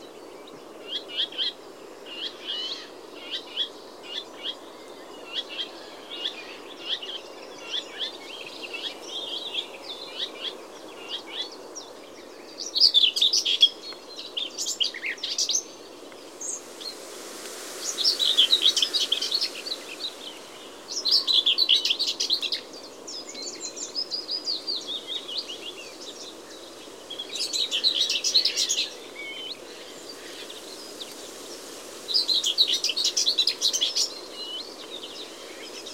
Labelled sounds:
Common Whitethroat (Curruca communis)
- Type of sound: call, song
- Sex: male
- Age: adult
- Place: Castor Hanglands NNR, near Peterborough, England, United Kingdom
- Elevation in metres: 40
- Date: 2020-04-23 07:30
- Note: Recording made with 300Hz low-cut filter, otherwise unmodified apart from MP3 conversion. Moving through a young Rowan calling, then into thick Hawthorn scrub where it gave several bursts of song